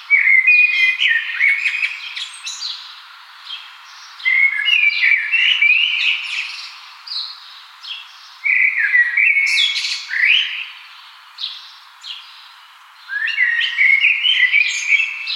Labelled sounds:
Common Blackbird (Turdus merula)
- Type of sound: song